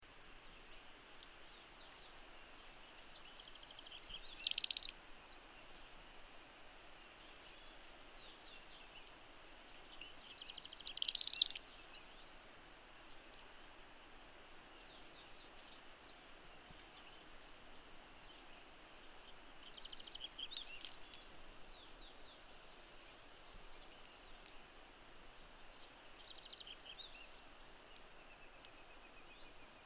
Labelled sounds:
Marcapata Spinetail (Cranioleuca marcapatae)
- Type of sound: song
- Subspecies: weskei
- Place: Apalla-Andamarca Road, Junin, Peru
- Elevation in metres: 2800
- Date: 2011-09-30 11:00
- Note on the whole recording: natural vocalization; from one of a pair foraging at the edge of a mixed flock